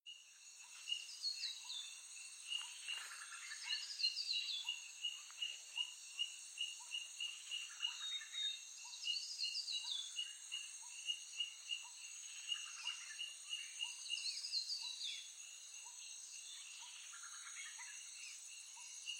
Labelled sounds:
Green Crombec (Sylvietta virens)
- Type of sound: song
- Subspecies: virens
- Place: Forêt d'Ebogo, Nyong-et-So, Cameroon
- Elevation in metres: 650
- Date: 2015-10-17 17:00